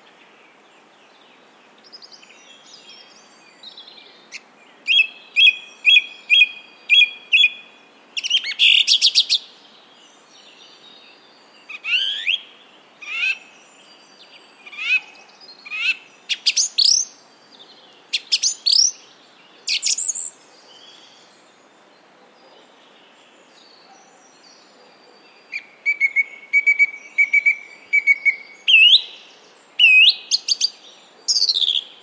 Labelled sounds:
Song Thrush (Turdus philomelos)
- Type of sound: song